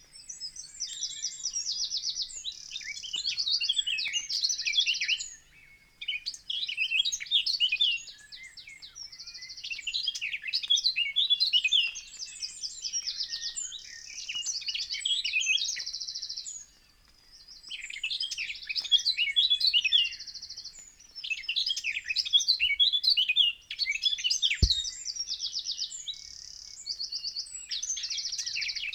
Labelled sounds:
Eurasian Blackcap (Sylvia atricapilla)
- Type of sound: song